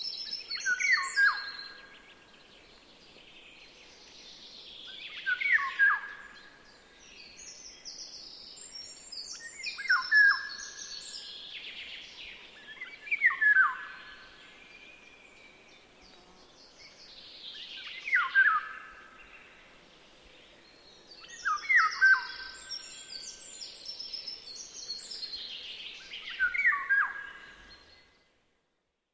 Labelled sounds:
Eurasian Golden Oriole (Oriolus oriolus)
- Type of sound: song
- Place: Bielaviežskaja Pušča, Hajnówka County, Podlaskie Voivodeship, Poland
- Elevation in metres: 140
- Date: 2019-05-04 08:30